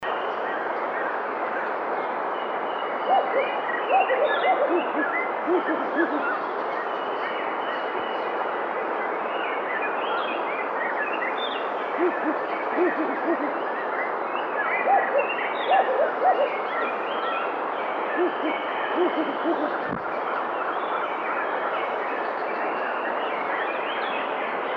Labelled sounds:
African Wood Owl (Strix woodfordii)
- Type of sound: song
- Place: Spring Valley, Nairobi, Kenya
- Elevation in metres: 1700
- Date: 1998-10-10 04:45
- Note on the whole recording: Record shot